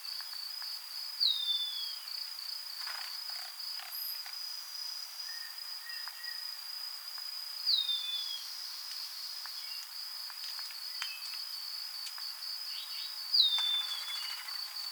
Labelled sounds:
Golden-faced Tyrannulet (Zimmerius chrysops)
- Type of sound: call
- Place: RNA Arrierito Anqioqueño, Anorí, Antioquia, Colombia
- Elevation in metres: 1600
- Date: 2020-03-10 16:30